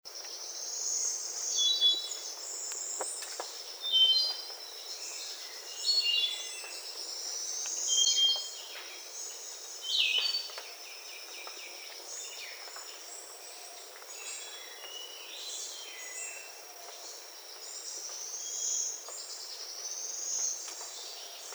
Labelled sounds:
Andean Solitaire (Myadestes ralloides)
- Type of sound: song
- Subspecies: plumbeiceps
- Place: 2.7km E Alto Tambo, Esmeraldas, Ecuador
- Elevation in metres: 890
- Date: 1997-07-29 07:05
- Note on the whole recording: Natural song from a bird about 15-20m up